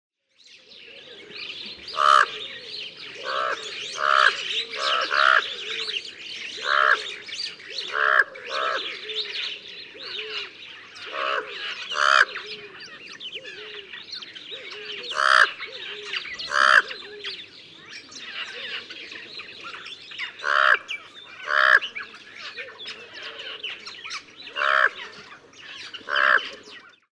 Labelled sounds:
Fan-tailed Raven (Corvus rhipidurus)
- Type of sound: call
- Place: Simbo resort, Lake Langano, Ethiopia
- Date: 2015-12-08 9:00